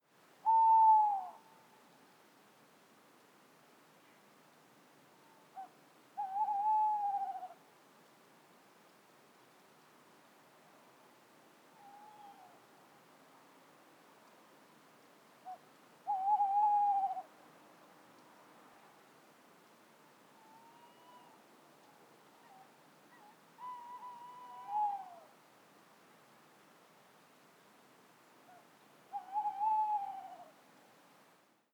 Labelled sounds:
Tawny Owl (Strix aluco)
- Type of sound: song
- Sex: male
- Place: Underhill Farm, Peak National Park, Staffordshire, England, United Kingdom
- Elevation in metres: 340
- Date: 2019-02-15 20:00
- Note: stereo xy